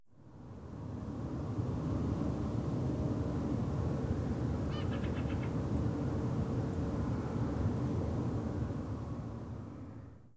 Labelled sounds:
Fieldfare (Turdus pilaris)
- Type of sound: flight call
- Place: Hochdorf / Enz, Baden-Württemberg, Germany
- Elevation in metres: 360
- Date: 2016-11-13